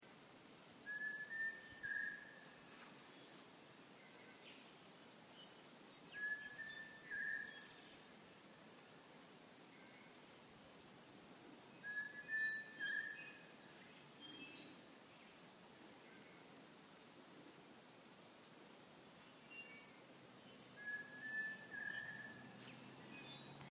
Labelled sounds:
Pheasant Cuckoo (Dromococcyx phasianellus)
- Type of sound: song
- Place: Oaxaca, Mexico
- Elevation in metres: 1400
- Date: 2014-03-09 14:00